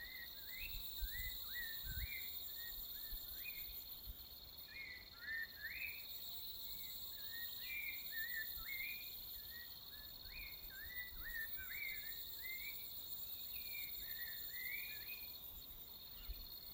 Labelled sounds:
Abbott's Babbler (Malacocincla abbotti)